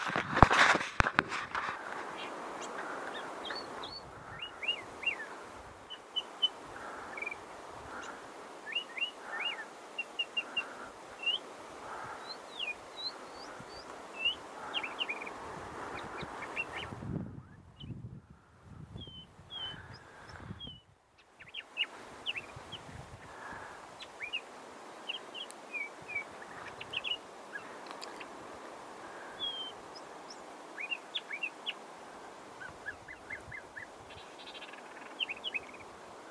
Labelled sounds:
Chestnut-vented Warbler (Curruca subcoerulea)
- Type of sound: song
- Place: Cypherwater hills, Brandfort, Free State, South Africa
- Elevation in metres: 1500
- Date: 2017-09-13 13:00
- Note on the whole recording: Imitates few birds - Cercotrichas paena and other